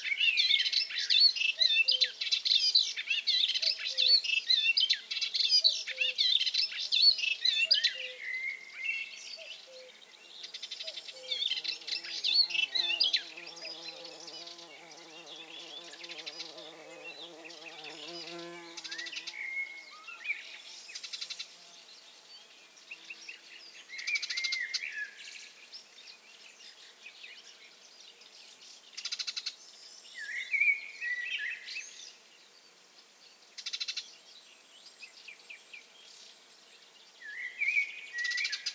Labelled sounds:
Melodious Warbler (Hippolais polyglotta)